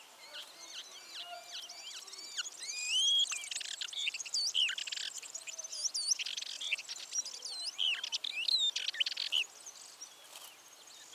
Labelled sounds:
Sardinian Warbler (Curruca melanocephala)
- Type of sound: alarm call, call, excitement calls, song, wingbeats
- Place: Leucate, Aude, Languedoc-Roussillon, France
- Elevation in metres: 40
- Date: 2018-04-21 13:00